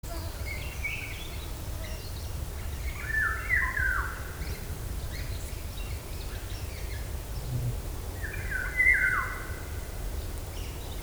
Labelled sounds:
Eurasian Golden Oriole (Oriolus oriolus)
- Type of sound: song
- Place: Medvedevskiy rayon, Mari El Republic, Russian Federation
- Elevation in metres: 110
- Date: 2014-06-22 10:30